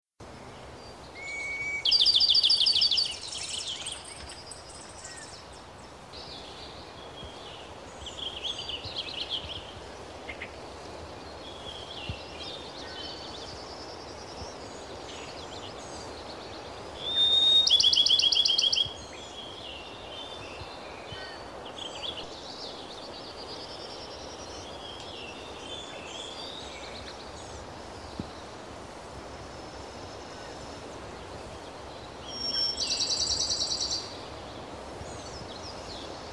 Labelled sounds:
Bachman's Sparrow (Peucaea aestivalis)
- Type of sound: song
- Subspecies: aestivalis
- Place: Millis Road, Croatan National Forest, North Carolina, United States
- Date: 2003-06-02
- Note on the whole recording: Songs from single individual